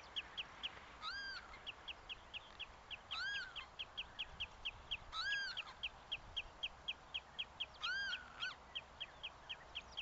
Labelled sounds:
Common Redshank (Tringa totanus)
- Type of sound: alarm call